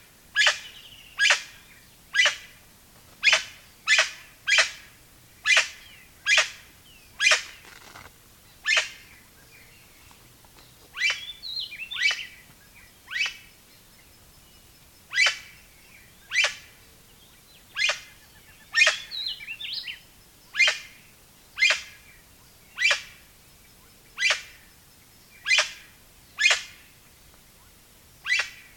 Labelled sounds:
Colombian Chachalaca (Ortalis columbiana)
- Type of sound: call